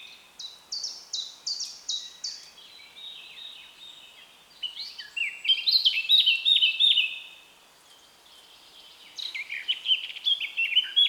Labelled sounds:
Eurasian Blackcap (Sylvia atricapilla)
- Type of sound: song